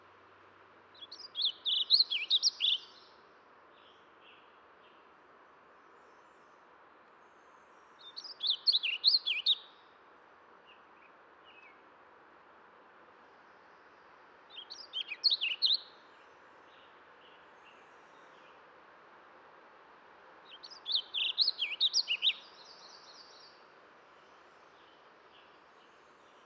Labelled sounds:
Warbling Vireo (Vireo gilvus)
- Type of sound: song
- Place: LC Gunn Park, Canada
- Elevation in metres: 600
- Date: 2022-06-30 08:00